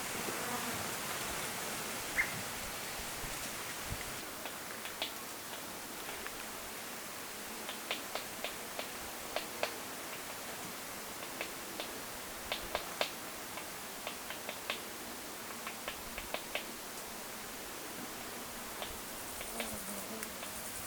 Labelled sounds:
White-backed Woodpecker (Dendrocopos leucotos)